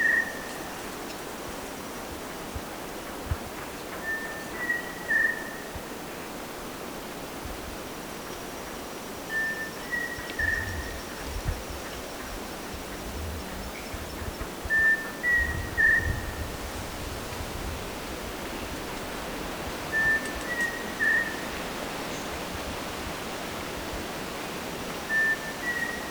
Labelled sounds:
Pheasant Cuckoo (Dromococcyx phasianellus)
- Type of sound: song